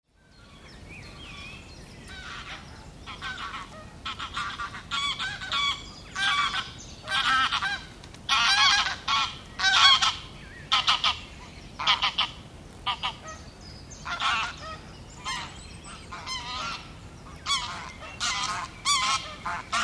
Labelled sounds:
Greylag Goose (Anser anser)
- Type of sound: call
- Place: p11b, Meijendel, Wassenaar, ZH, Netherlands
- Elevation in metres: 3
- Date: 2011-04-20 08:35
- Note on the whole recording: A pair circles before landing on water. Note the vibrating feathers while landing. [52.126, 4.316]